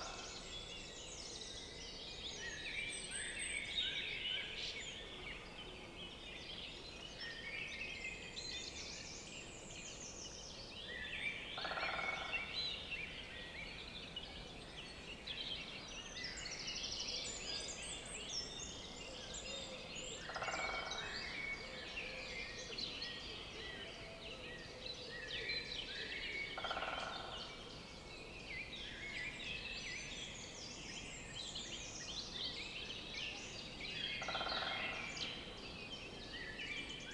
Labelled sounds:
Great Spotted Woodpecker (Dendrocopos major)
- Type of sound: drumming